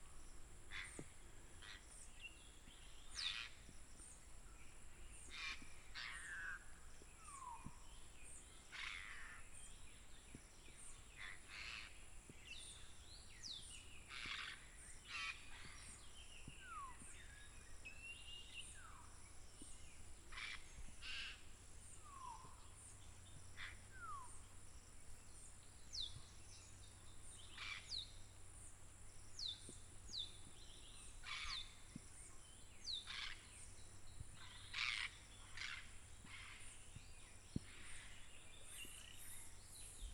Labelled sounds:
Grey Parrot (Psittacus erithacus)
- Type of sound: song
- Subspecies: erithacus
- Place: Santo Antonio, Principe, Sao Tome
- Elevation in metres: 110
- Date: 2013-04-13 08:30
- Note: This species is ubiquitous on the island. This individual sang from treetops abutting a homestead on the outskirts of town